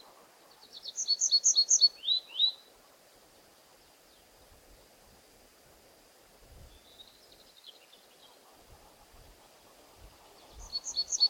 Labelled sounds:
Semicollared Flycatcher (Ficedula semitorquata)
- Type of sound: song